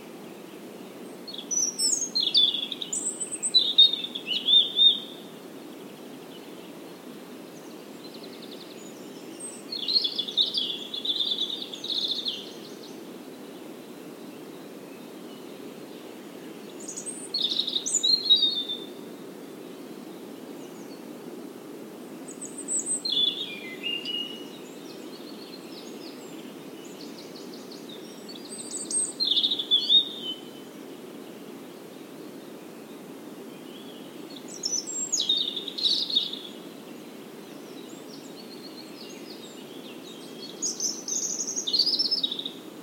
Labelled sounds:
European Robin (Erithacus rubecula)
- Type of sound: song